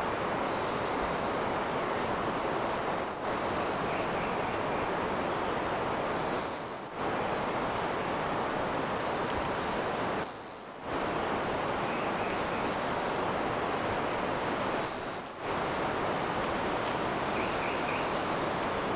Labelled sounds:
Long-tailed Bush Warbler (Locustella caudata)
- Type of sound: song